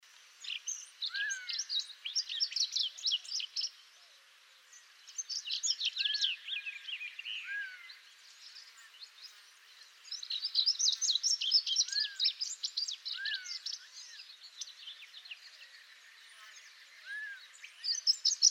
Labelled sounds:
Lazuli Bunting (Passerina amoena)
- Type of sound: song
- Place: Portal, Arizona, United States
- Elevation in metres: 1400
- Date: 2015-05-02 08:28
- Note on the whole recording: song of migrant from thicket of short mesquites, another one or two off to the side, but mostly or entirely one bird on mic; often rather long, chattering songs, e.g., around 2:46